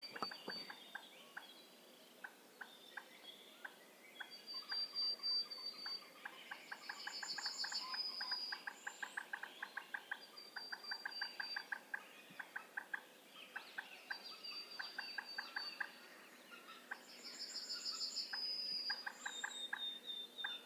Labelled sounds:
Common Moorhen (Gallinula chloropus)
- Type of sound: call
- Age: adult
- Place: Gmina Żytno (near Pukarzów), Radomsko County, Łódź Voivodeship, Poland
- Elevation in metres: 220
- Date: 2024-04-14 06:00
- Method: in the hand